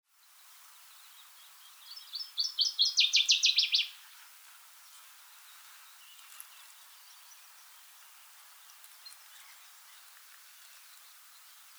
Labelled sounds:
Northern Waterthrush (Parkesia noveboracensis)
- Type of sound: song
- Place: Centre d'interprétation du Ruisseau McFee, Venise-en-Québec, Le Haut-Richelieu, Québec, Canada
- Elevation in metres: 30
- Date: 2016-05-24 15:33
- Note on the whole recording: Habitat: swamp, shrubland, young deciduous forest